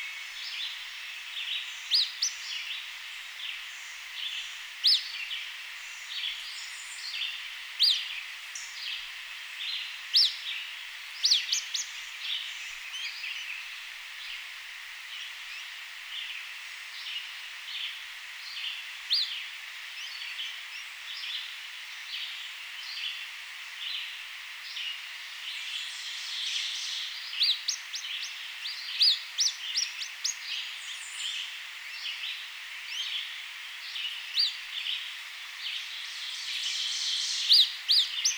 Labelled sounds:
Acadian Flycatcher (Empidonax virescens)
- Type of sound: call